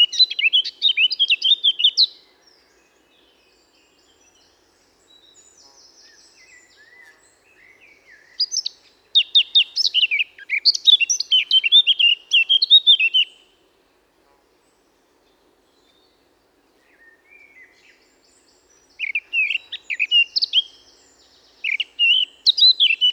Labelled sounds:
Eurasian Blackcap (Sylvia atricapilla)
- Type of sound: song